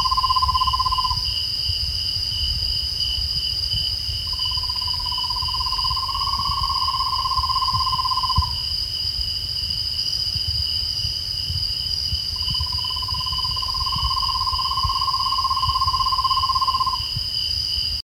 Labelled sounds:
Buff-fronted Owl (Aegolius harrisii)
- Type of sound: song